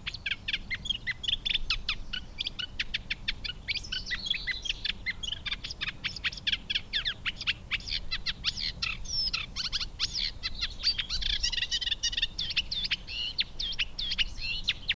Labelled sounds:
Eurasian Reed Warbler (Acrocephalus scirpaceus)
- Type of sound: song